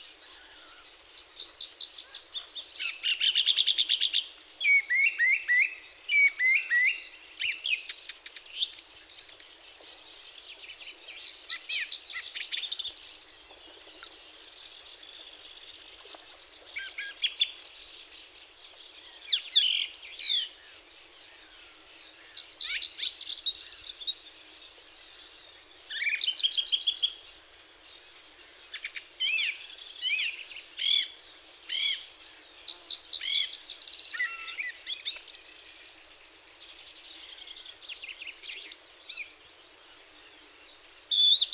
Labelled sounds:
Song Thrush (Turdus philomelos)
- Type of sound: song